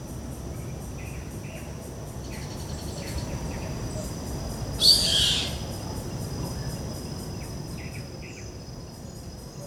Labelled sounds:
Yellow-headed Caracara (Milvago chimachima)
- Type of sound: flight call
- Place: Parque Provincial Araucaria, San Pedro, Misiones, Argentina
- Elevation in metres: 550
- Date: 2019-04-04 10:30